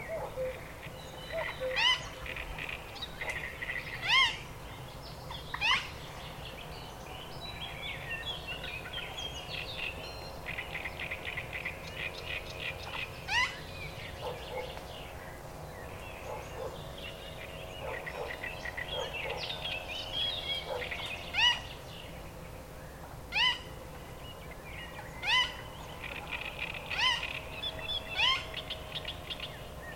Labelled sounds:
Western Marsh Harrier (Circus aeruginosus)
- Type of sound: call
- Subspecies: aeruginosus
- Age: adult
- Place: Görcsöny, Pécs District, Baranya, Hungary
- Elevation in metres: 120
- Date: 2017-04-30 06:24
- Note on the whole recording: The recording was not modified. Calls from the reedbelt of a fishpond. Probably a female calling from the nest